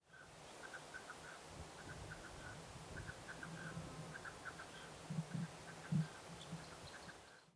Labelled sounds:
Barbary Partridge (Alectoris barbara)
- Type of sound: song
- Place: Comarca Centro (near Artenara), Las Palmas, Canarias, Spain
- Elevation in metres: 1200
- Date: 2016-04-15 19:00
- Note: ZOOM H2n ; Low Pass Filter 1000Hz 6db